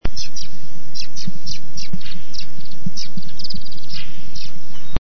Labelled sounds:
White-banded Swallow (Atticora fasciata)
- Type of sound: song
- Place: Explorer's Inn, Tambopata, Peru